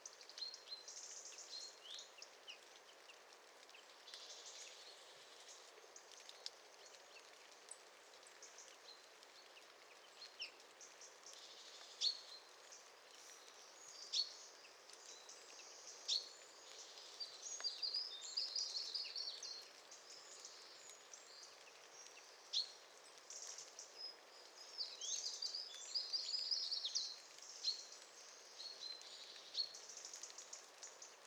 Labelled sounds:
Eurasian Wren (Troglodytes troglodytes)